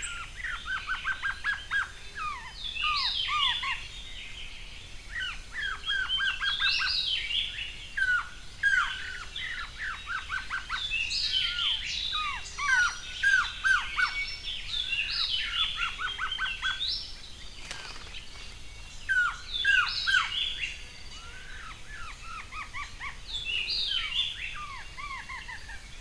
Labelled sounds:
Collared Trogon (Trogon collaris)